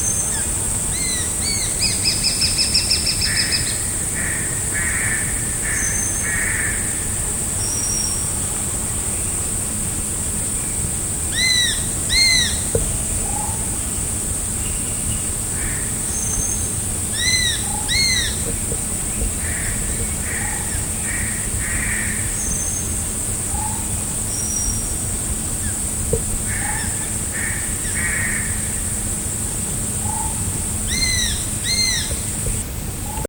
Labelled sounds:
Besra (Accipiter virgatus)